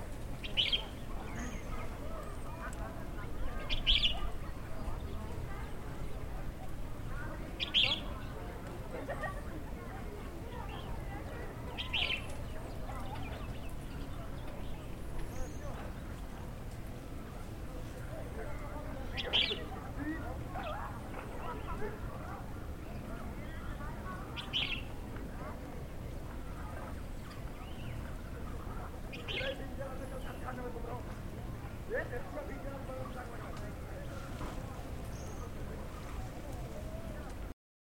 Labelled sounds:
Himalayan Bulbul (Pycnonotus leucogenys)
- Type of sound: call
- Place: Sarahan, Shimla, Himachal Pradesh, India
- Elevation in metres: 2200
- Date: 2013-01-26 12:00